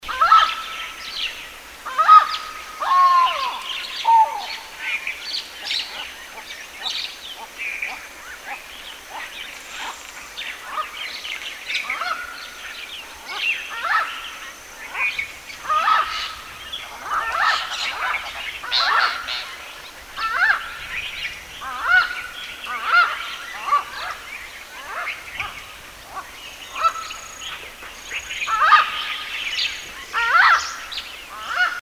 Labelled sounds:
Grey-headed Fish Eagle (Haliaeetus ichthyaetus)
- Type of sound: call
- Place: Kaziranga National Park, Sohola Beel, Assam, India
- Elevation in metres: 70
- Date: 2012-11-25 11:00
- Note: In one of the tall trees overlooking the beel